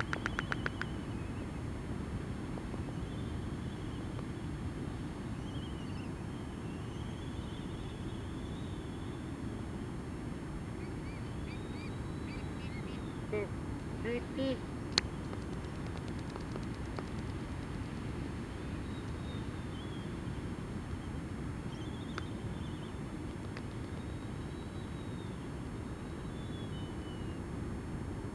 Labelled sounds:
Black-footed Albatross (Phoebastria nigripes)
- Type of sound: call